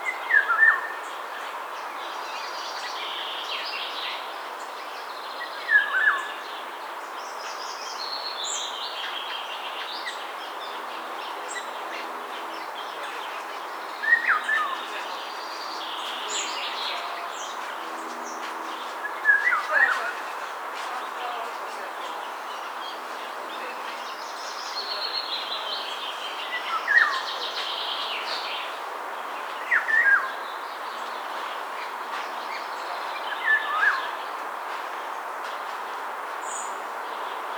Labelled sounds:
Eurasian Golden Oriole (Oriolus oriolus)